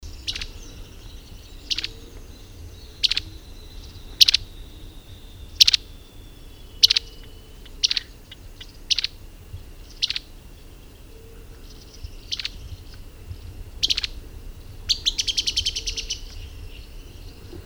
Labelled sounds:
White-throated Tyrannulet (Mecocerculus leucophrys)
- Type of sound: dawn song, song
- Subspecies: montensis
- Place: Magdalena: San Lorenzo ridge, Sierra Nevada de Santa Marta, Colombia
- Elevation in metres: 2000
- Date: 2019-06-03 05:39
- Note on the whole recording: High from a pine tree